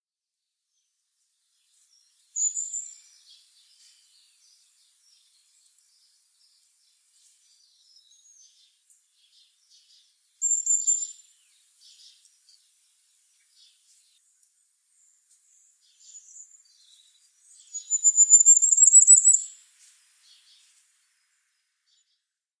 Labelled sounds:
Common Firecrest (Regulus ignicapilla)
- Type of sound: call, song
- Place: Arnhem, Gelderland, Netherlands
- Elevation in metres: 0
- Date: 2016-10-30 08:07
- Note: Cut approx. 10 seconds between the 2 calls and the song